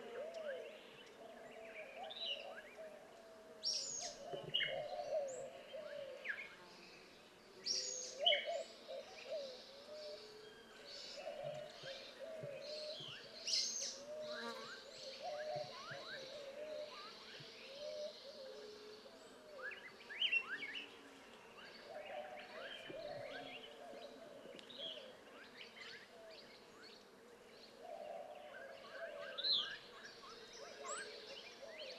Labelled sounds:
Red-billed Pigeon (Patagioenas flavirostris)
- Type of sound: song